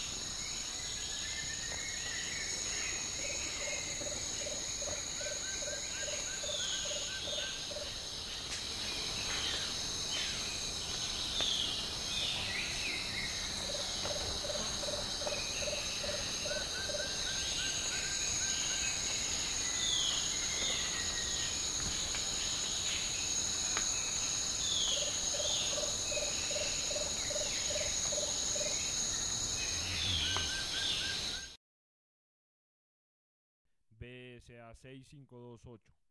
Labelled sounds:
Lemon-throated Barbet (Eubucco richardsoni)